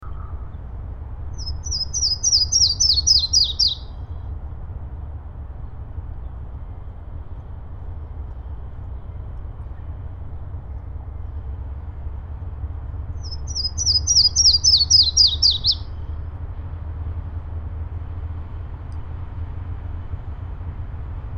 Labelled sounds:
Yellow-throated Warbler (Setophaga dominica)
- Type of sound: song
- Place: Mineral Palace Park, Pueblo, Pueblo County, Colorado, United States
- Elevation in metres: 1400
- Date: 2017-05-25 08:41
- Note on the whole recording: Vagrant bird singing from 5-8m up in mid to upper canopy of urban park trees (ponderosa, maple, locust)